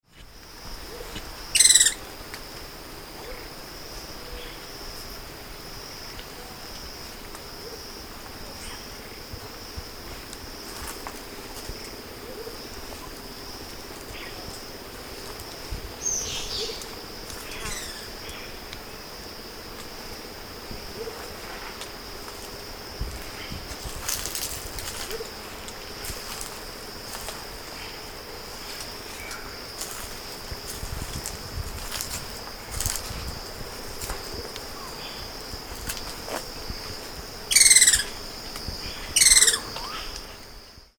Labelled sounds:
Sepia-capped Flycatcher (Leptopogon amaurocephalus)
- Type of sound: call
- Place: Amazon Manu Lodge, Madre de Dios, Peru
- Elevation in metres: 260
- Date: 2011-09-28 12:54